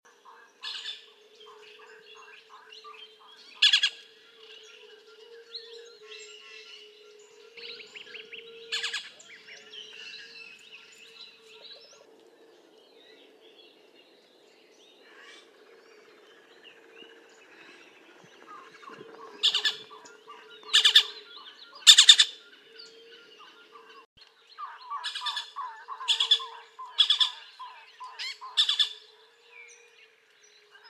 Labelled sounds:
Golden-cheeked Woodpecker (Melanerpes chrysogenys)
- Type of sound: call, drumming
- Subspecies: chrysogenys
- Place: Panuco Road, Sinaloa, Mexico
- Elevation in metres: 600
- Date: 2019-04-22 06:58